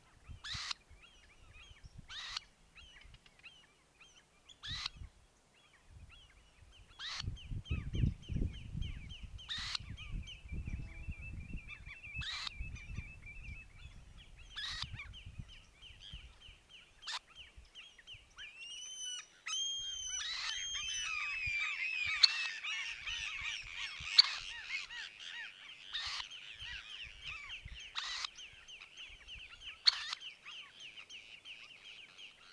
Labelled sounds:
Red-necked Phalarope (Phalaropus lobatus)
- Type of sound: alarm call